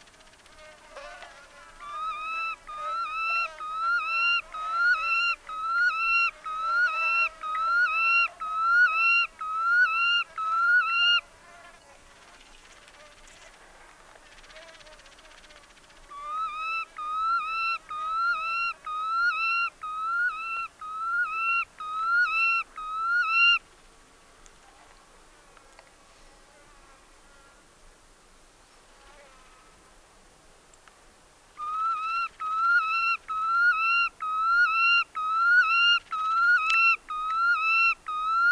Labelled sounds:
Red Knot (Calidris canutus)
- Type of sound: song